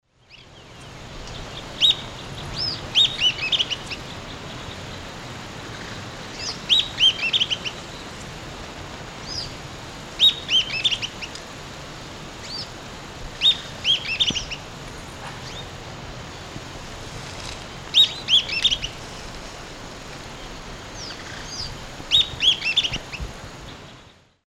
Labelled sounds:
Sooty-headed Tyrannulet (Phyllomyias griseiceps)
- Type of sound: song
- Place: Napo: 'Jatun Sacha Biological Station' area, right bank of Río Napo, Ecuador
- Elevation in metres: 375